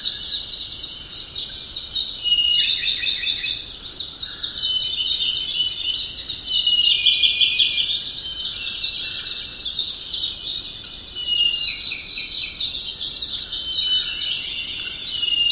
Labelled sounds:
Ryukyu Robin (Larvivora komadori)